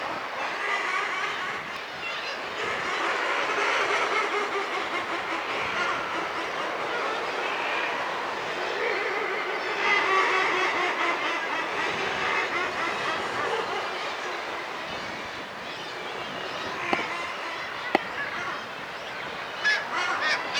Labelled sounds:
Thick-billed Murre (Uria lomvia)
- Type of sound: alarm call, call, song
- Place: Westfjords Region, Iceland
- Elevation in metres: 140
- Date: 2018-07-19 22:00